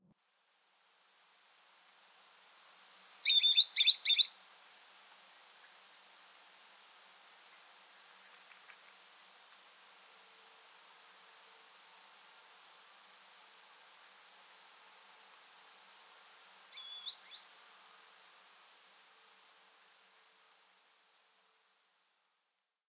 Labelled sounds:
Green Sandpiper (Tringa ochropus)
- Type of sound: flight call, nocturnal flight call
- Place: Ida Gerhard, Netherlands
- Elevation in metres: 10
- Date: 2021-08-21 04:12